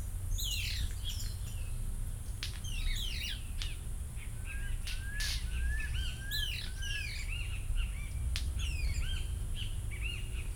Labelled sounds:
Golden-collared Manakin (Manacus vitellinus)
- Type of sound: song